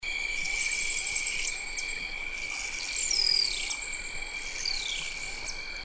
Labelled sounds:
Greater Sooty Owl (Tyto tenebricosa)
- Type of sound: call?
- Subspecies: arfaki
- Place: Garden House, Arfak Mountains, Papua, Indonesia
- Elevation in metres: 1800
- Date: 2009-07-14 20:00
- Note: from a flying bird